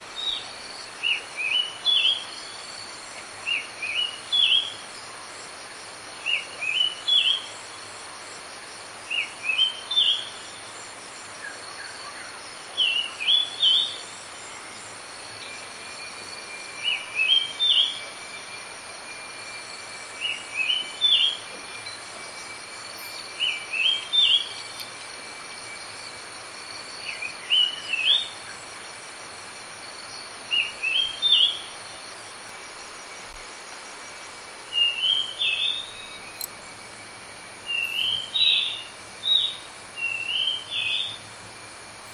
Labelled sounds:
White-chested Babbler (Pellorneum rostratum)
- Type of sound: call, song
- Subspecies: macropterum
- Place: Borneo Rainforest Lodge, Danum Valley, Sabah, Borneo, Malaysia
- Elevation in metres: 170
- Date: 2015-01-15 07:00